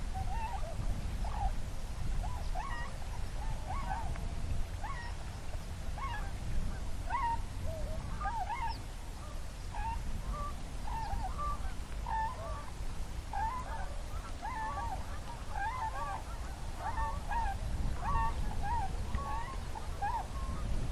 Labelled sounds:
Tundra Swan (Cygnus columbianus)
- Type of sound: call